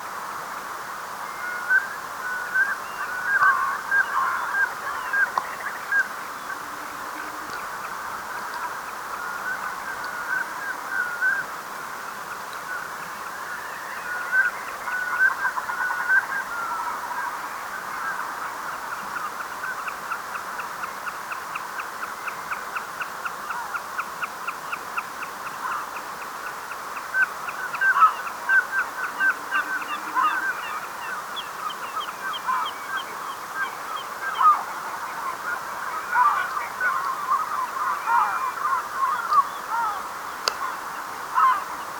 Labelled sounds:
Common Scoter (Melanitta nigra)
- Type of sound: song
- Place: Slettnes wetland, Karlsøy, Troms, Norway
- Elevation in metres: 20
- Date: 2019-05-19 05:30